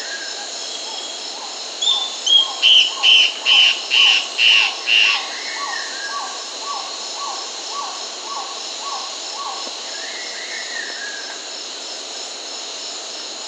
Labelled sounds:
Yellow-browed Antbird (Hypocnemis hypoxantha)
- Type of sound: song